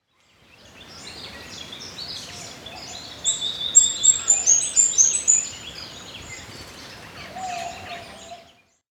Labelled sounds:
Rufous Fantail (Rhipidura rufifrons)
- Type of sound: song
- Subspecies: intermedia
- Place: Coen River, Oyala Thumotang National Park, Queensland, Australia
- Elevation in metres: 80
- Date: 2018-08-30 08:00